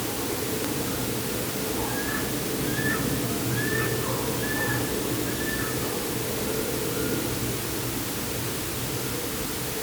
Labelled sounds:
Great Spotted Cuckoo (Clamator glandarius)
- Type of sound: nocturnal flight call
- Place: Cuenca Alta del Manzanares (near Soto del Real), Madrid, Comunidad de Madrid, Spain
- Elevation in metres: 950
- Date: 2002-04-11 05:00